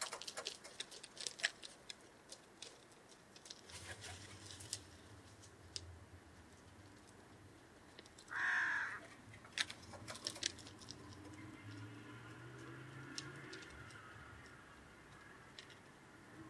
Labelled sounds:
Hooded Crow (Corvus cornix)